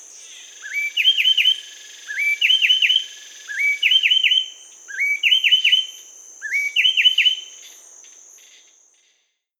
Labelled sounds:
White-breasted Wood Wren (Henicorhina leucosticta)
- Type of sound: song
- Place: Nuevo Mundo, Resguardo Indígena Jardín de la Sierra, Orito, Putumayo, Colombia
- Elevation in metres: 1200
- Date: 2019-01-02 16:35
- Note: same ind. as XC449518